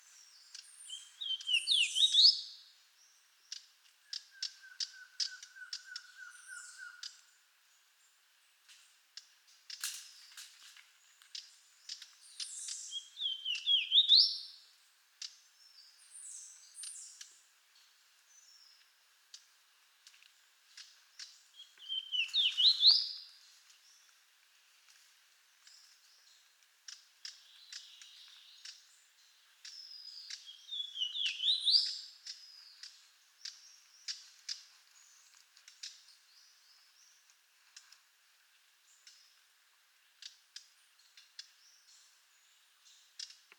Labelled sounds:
Golden-crowned Warbler (Basileuterus culicivorus)
- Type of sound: song
- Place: track to peak nr Quetzal camp, El Triunfo, Mexico
- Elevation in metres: 2300
- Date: 2022-03-22 06:00